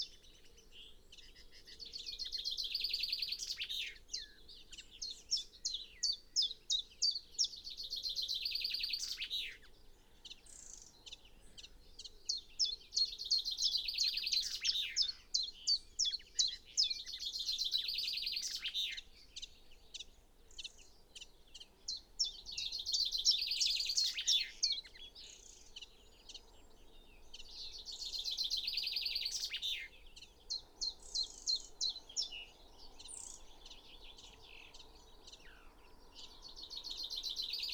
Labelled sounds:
Common Chiffchaff (Phylloscopus collybita)
- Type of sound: song